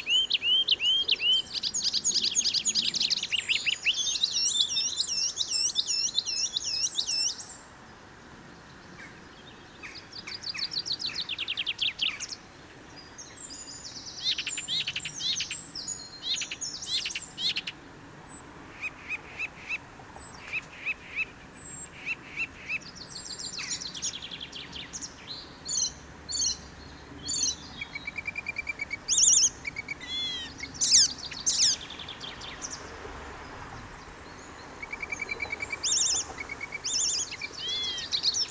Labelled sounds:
Icterine Warbler (Hippolais icterina)
- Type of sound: song